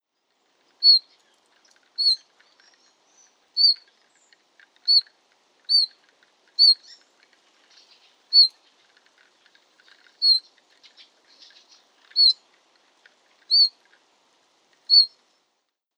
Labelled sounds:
Common Chiffchaff (Phylloscopus collybita)
- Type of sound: call
- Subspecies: tristis
- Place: Holmögadd, Västerbottens län, Sweden
- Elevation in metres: 0
- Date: 2022-09-28 08:00